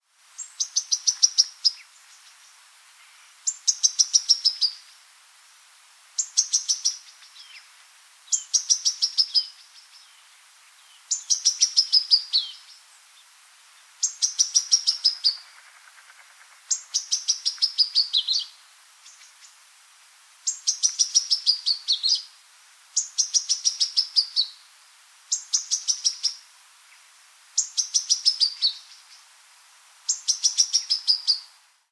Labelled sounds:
Ashy Flycatcher (Muscicapa caerulescens)
- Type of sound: song
- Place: Port Alfred, Western District, Eastern Cape, South Africa
- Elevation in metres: 0
- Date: 2018-05-31 17:11
- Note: Two birds calling to each other in a forest clearing shortly before dusk